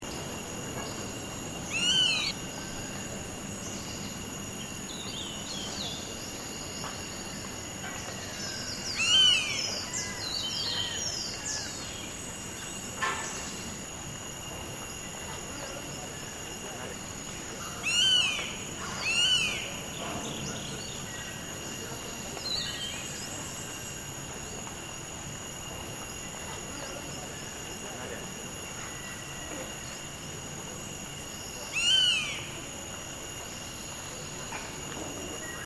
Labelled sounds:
Banded Woodpecker (Chrysophlegma miniaceum)
- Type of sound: call
- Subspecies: malaccense
- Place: Sabah; Sepilok, Rainforest Discovery Centre (within 1km), Malaysia
- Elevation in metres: 40
- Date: 2009-10-10
- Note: Previously published on AVoCet as AV10513. Certainty: 100%. ID determined by: Seen calling. GPS: GPS. Habitat: Lowland Dipterocarp Forest